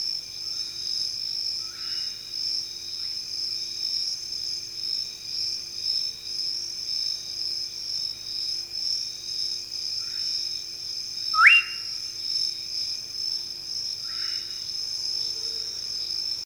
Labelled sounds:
Pale-browed Tinamou (Crypturellus transfasciatus)
- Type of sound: song